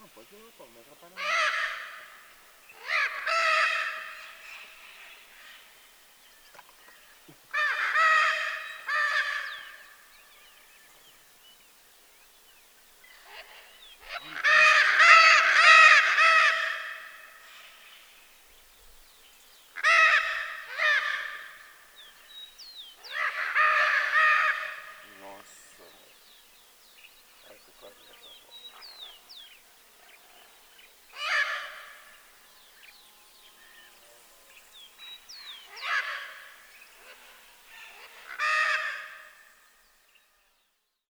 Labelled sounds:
Lear's Macaw (Anodorhynchus leari)
- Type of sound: canto